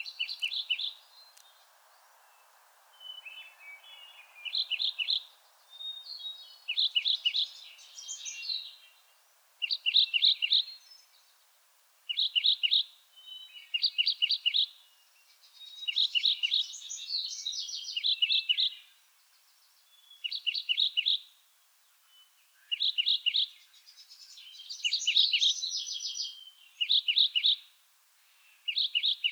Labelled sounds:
Olive Warbler (Peucedramus taeniatus)
- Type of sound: dawn song